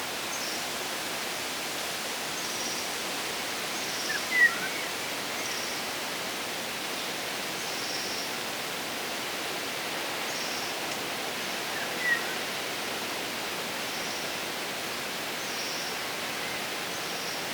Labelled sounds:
Eurasian Golden Oriole (Oriolus oriolus)
- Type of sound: song
- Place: Conceição de Tavira, Tavira, Faro, Portugal
- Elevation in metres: 40
- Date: 2019-05-10 16:54